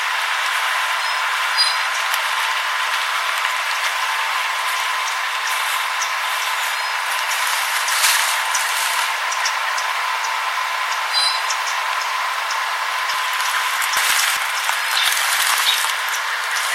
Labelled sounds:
Brown-backed Solitaire (Myadestes occidentalis)
- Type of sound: call
- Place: Microondas, Mesa El Campanero, Yécora, Sonora, Mexico
- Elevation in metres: 2100
- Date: 2015-08-14 11:30
- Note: Bird calling in response to imitated pygmy-owl calls. Warbler species calling in background too, but don't know ID's because mixed flocks of multiple species wandering on the mesa. Amplification, low and high pass filters used in Audacity